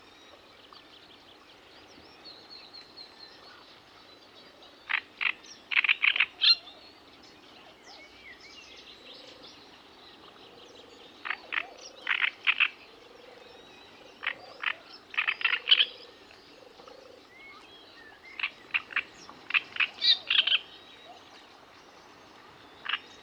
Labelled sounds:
Great Reed Warbler (Acrocephalus arundinaceus)
- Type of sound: song